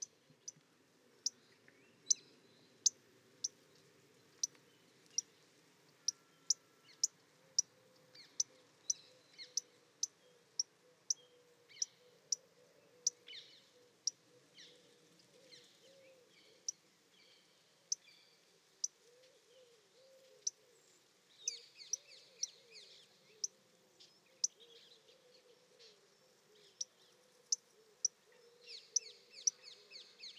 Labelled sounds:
Common Grasshopper Warbler (Locustella naevia)